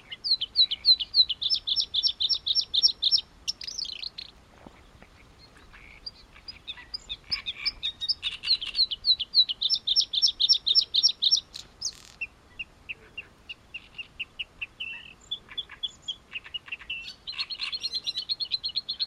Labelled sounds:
Bluethroat (Luscinia svecica)
- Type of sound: song